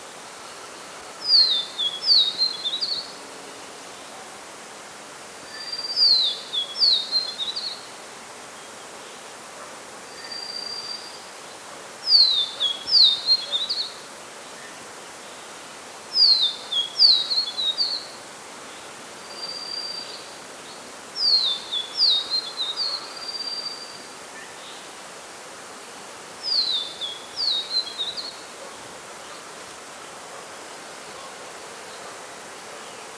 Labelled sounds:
Taiwan Vivid Niltava (Niltava vivida)
- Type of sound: song
- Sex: male
- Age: adult
- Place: Hsitou, Nantou County, Taiwan
- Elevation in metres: 1400
- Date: 1983-03-30 11:15
- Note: One male in treetops in broadleaf evergreen forest at 1400m